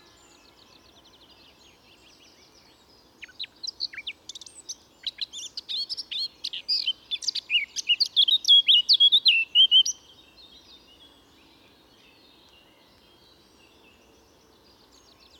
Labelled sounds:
Eurasian Blackcap (Sylvia atricapilla)
- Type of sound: song